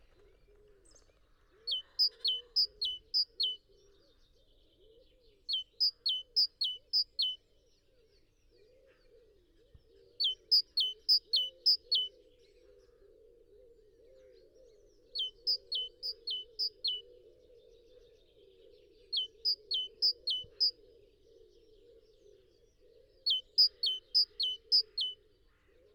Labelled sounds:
Great Tit (Parus major)
- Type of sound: song